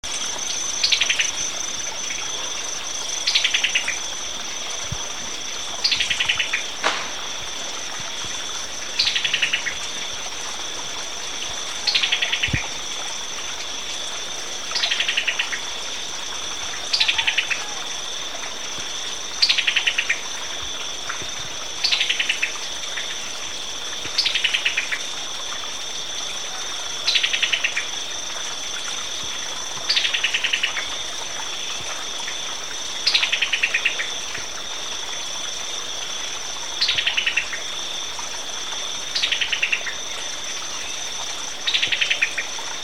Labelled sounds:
Summer Tanager (Piranga rubra)
- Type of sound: call, staccato call (winter)
- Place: near Alto Dorado, Rio San Francisco drainage, Cajamarca, Peru
- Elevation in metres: 1100